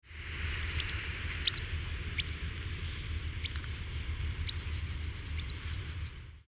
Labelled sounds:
Eastern Yellow Wagtail (Motacilla tschutschensis)
- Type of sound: call
- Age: juvenile
- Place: Grenen, Skagen, Frederikshavn Municipality, North Denmark Region, Denmark
- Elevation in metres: 0
- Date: 2023-09-28 16:30
- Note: Flight call. Noisy sea waves on the beach. Some filtering below 2 kHz